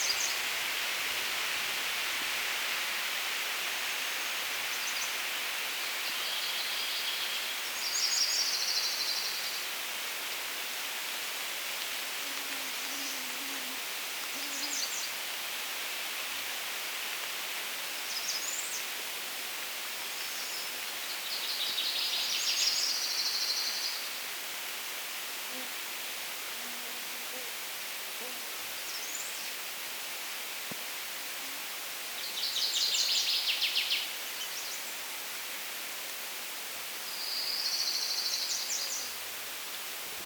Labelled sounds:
Orange-crowned Warbler (Leiothlypis celata)
- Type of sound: song